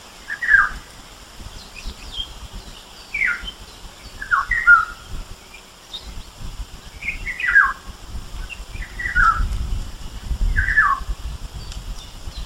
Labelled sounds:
Eurasian Golden Oriole (Oriolus oriolus)
- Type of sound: song